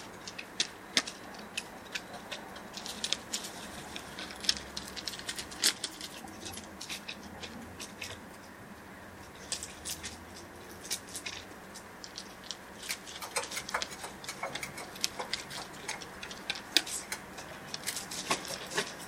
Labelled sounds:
Hooded Crow (Corvus cornix)